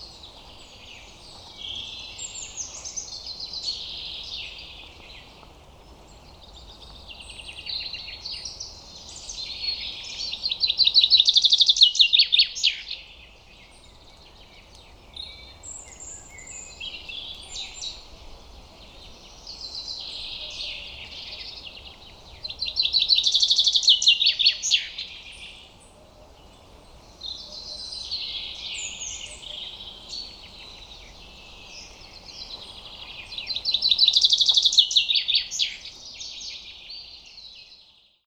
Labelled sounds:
Common Chaffinch (Fringilla coelebs)
- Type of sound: song